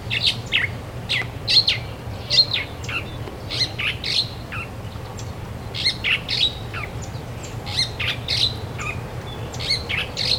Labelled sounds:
San Cristobal Mockingbird (Mimus melanotis)
- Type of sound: song